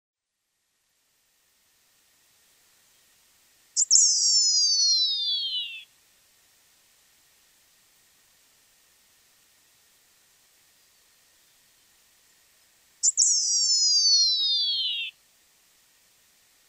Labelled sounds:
Yellowish Pipit (Anthus lutescens)
- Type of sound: Song (display in flight)
- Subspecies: lutescens
- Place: Bajos Submeridionales (al Sur de La Ciguena), Vera, Santa Fe, Argentina